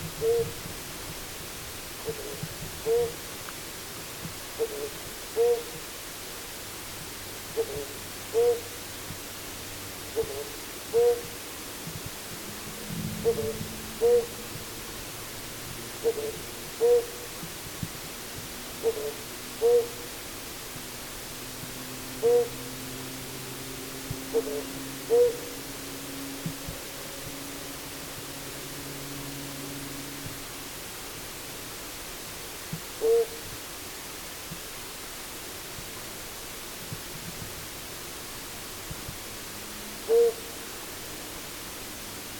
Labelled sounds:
Flammulated Owl (Psiloscops flammeolus)
- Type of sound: song
- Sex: male
- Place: Road 25S17, Greenhorn Mountains, Kern County, California, United States
- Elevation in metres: 2000
- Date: 2018-06-15 23:24
- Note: Recorded 1.3 miles south of Greenhorn Summit in an area with white fir, incense cedar, black oak, and scattered sugar pine and Jeffrey pine. Equipment: Sony PCM-M10 recorder, Sennheiser ME62 microphone, and a Telinga 22 inch parabolic dish. Edits to the file: trimmed and normalized to -3 dB